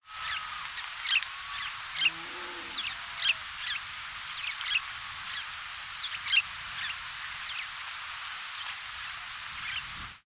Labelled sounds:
Andean Swallow (Orochelidon andecola)
- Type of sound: ID certainty 100%. (Archiv. tape 548 side A track 14 seq. A)